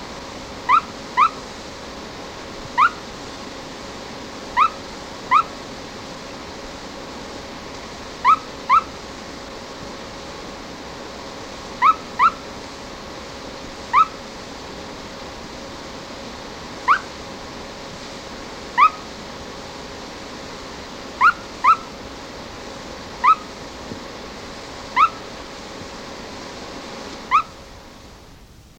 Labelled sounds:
Blackish Tapaculo (Scytalopus latrans)
- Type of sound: call